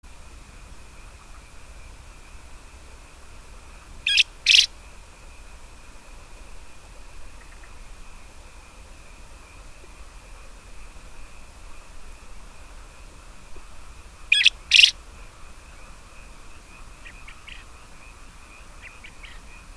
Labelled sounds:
Japanese Quail (Coturnix japonica)
- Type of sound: song
- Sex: male
- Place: Khasanskiy rayon, Primorskiy kray, Russian Federation
- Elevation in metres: 130
- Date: 2015-05-07 21:00